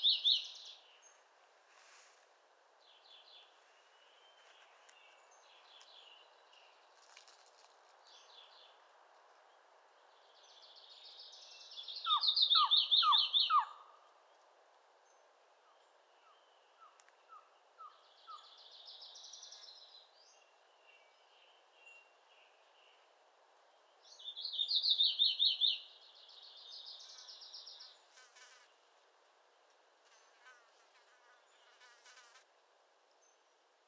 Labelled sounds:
Mountain Trogon (Trogon mexicanus)